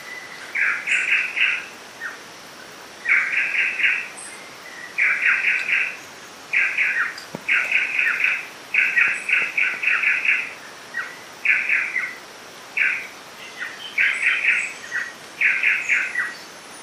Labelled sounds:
Blue-backed Manakin (Chiroxiphia pareola)
- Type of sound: call
- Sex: male
- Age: adult
- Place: ESEC de Murici, Murici-AL, Alagoas, Brazil
- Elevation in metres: 600
- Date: 2022-01-11 7:52